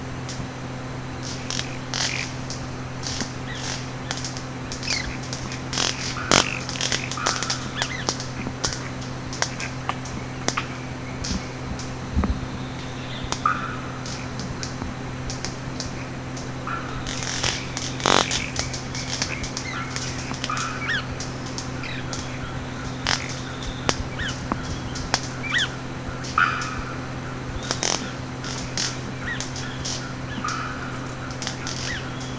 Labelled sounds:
White-bearded Manakin (Manacus manacus)
- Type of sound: lekking
- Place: Asa Wright Nature Center, Trinidad & Tobago
- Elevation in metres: 500
- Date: 1989-07-17